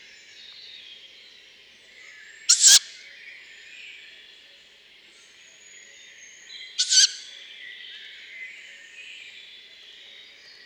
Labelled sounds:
Tawny Owl (Strix aluco)
- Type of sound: begging call